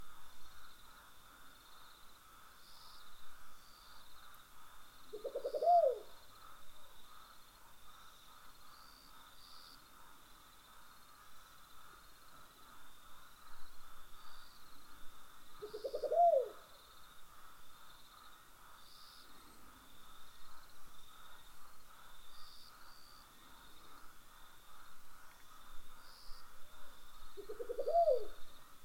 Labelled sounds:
Southern White-faced Owl (Ptilopsis granti)
- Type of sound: call
- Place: Hwange National Park, Matabeleland North Province, Zimbabwe
- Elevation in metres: 950
- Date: 2020-09-22 22:30
- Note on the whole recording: Bird calling from up in Mopane tree (collophospermum Mopane)